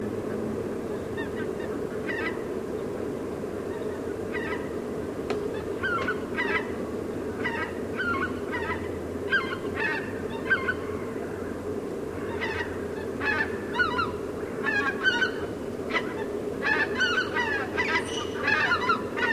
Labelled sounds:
Greater White-fronted Goose (Anser albifrons)
- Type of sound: call, flight call
- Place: Driel, Overbetuwe, Gelderland, Netherlands
- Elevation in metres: 10
- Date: 2018-03-24 22:40